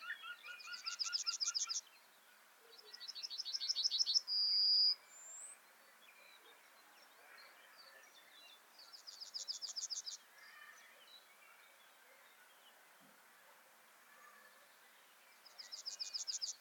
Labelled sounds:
Yellowhammer (Emberiza citrinella)
- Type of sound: song